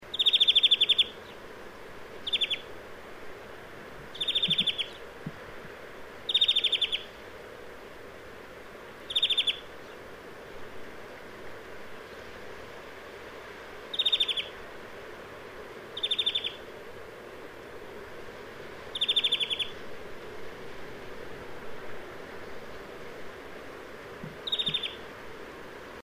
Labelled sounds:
European Greenfinch (Chloris chloris)
- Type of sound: call
- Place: Caleta Cigonya, Menorca, Illes Balears, Spain
- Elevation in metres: 20
- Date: 2012-07-24 7:28